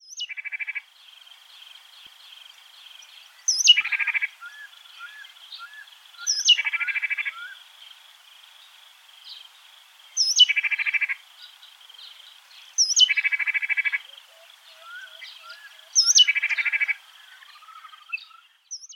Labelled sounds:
Ashy Tit (Melaniparus cinerascens)
- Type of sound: call
- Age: adult
- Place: City of Matlosana, Southern DC, North West, South Africa
- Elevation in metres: 1400
- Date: 2020-01-16 05:30
- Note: Bird making interesting call. High pitched lead-in call